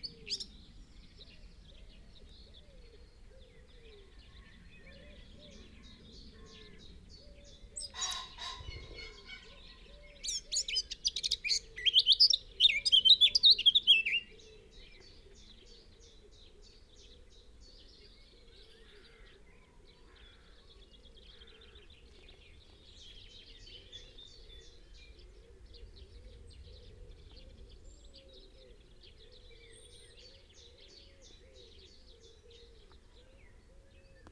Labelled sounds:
Eurasian Blackcap (Sylvia atricapilla)
- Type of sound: song